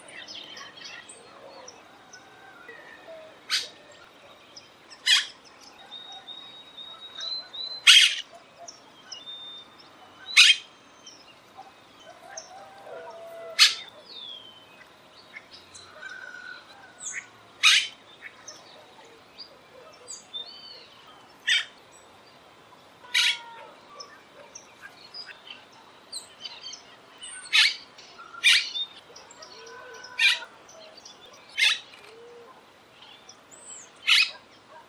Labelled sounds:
Yellow-rumped Cacique (Cacicus cela)
- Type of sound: song